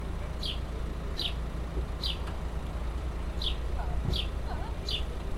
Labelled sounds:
House Sparrow (Passer domesticus)
- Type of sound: song
- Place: Baix Camp (near Cambrils), Tarragona, Catalunya, Spain
- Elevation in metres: 20
- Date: 2020-06-28 20:00